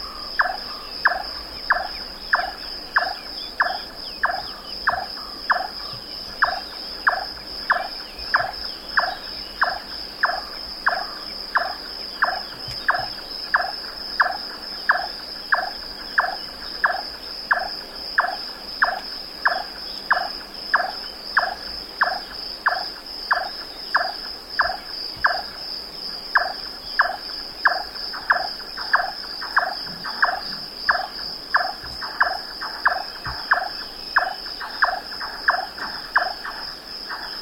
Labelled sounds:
Large-tailed Nightjar (Caprimulgus macrurus)
- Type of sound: song
- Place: Corbett NP, Uttaranchal, India
- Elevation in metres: 600